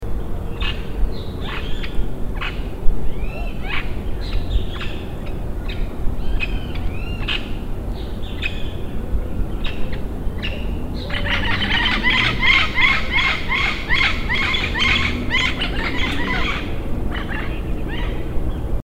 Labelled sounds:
Orange-winged Amazon (Amazona amazonica)
- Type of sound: call, flight call
- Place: Três Lagoas, Mato Grosso do Sul, Brazil
- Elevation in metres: 320
- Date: 2011-09-13 07:00
- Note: FNJV 29569 - Casa da Floresta